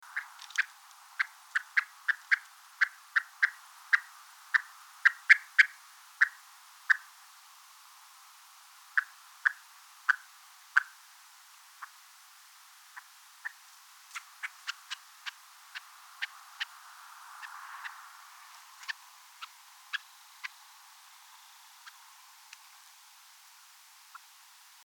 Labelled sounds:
European Nightjar (Caprimulgus europaeus)
- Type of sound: alarm call
- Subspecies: europaeus
- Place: Forêt de Fontainebleau (near Fontainebleau), Seine-et-Marne, Île-de-France, France
- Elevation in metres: 130
- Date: 2007-07-07 22:30
- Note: Being branched at the beginning of the recording. An adult close to me, about 7 m